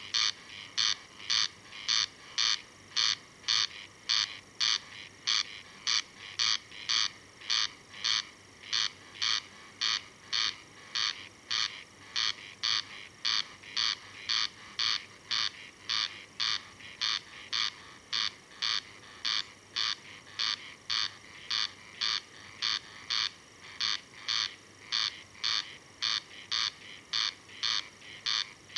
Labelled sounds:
Corn Crake (Crex crex)
- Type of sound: song